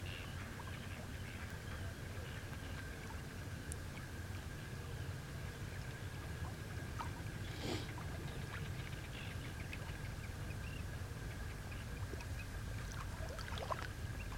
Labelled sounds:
Arctic Tern (Sterna paradisaea)
- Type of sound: alarm call, call, flight call
- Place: Haninge Municipality, Haninge Municipality, Stockholms län, Sweden
- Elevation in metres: 0
- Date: 2019-07-19 19:30
- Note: Sometimes interacting with each other in mid-air. Sterna paradisaea, Sterna hirundo or Hydroprogne caspia?